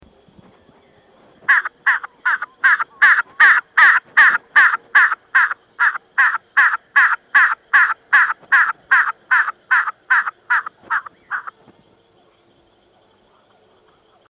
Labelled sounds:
Giant Snipe (Gallinago undulata)
- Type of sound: song
- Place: Bocaina, São Paulo, Brazil
- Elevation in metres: 440
- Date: 2021-02-04 19:00